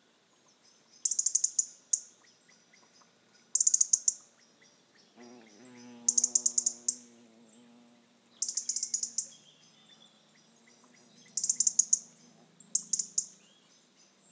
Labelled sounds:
European Robin (Erithacus rubecula)
- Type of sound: call